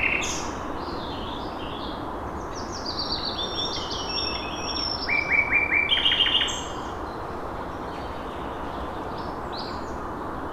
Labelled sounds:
Common Nightingale (Luscinia megarhynchos)
- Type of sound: song